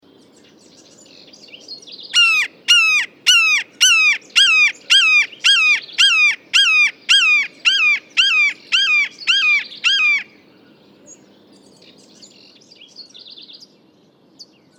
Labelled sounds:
Red-shouldered Hawk (Buteo lineatus)
- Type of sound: call
- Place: Putah Creek, Yolo County, California, United States
- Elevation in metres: 20
- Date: 2018-04-18 06:16